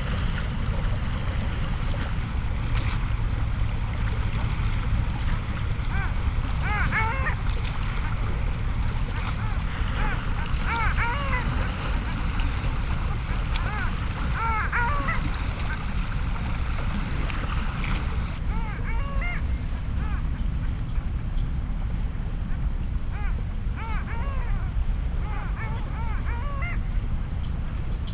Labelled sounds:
Long-tailed Duck (Clangula hyemalis)
- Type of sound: call